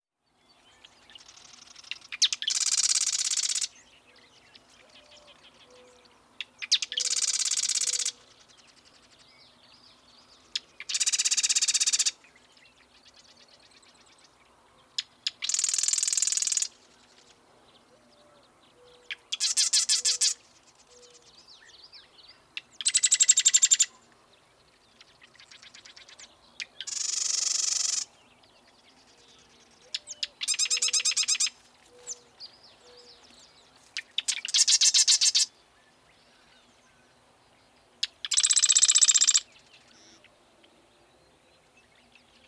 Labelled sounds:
Marsh Wren (Cistothorus palustris)
- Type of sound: song
- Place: Merced NWR, Merced County, California, United States
- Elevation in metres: 30
- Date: 2022-04-03 09:10